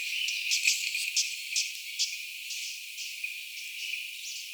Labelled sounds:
Olive Sunbird (Cyanomitra olivacea)
- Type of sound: call, flight call
- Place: Mount Kenya Forest (near Kimunye), Mount Kenya Forest, Kirinyaga County, Kenya
- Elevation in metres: 1900
- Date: 2022-04-16 07:30